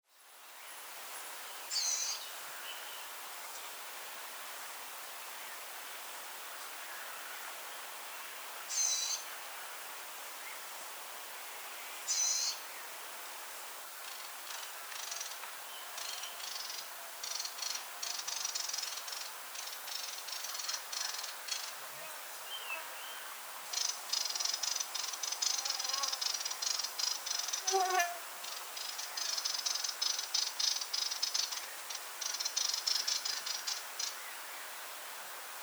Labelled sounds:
Collared Sunbird (Hedydipna collaris)
- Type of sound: call
- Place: Buruuli, Masindi, Western Region, Uganda
- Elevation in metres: 950
- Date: 2015-03-12 15:08
- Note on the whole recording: Several agitated individuals. Habitat: primary evergreen forest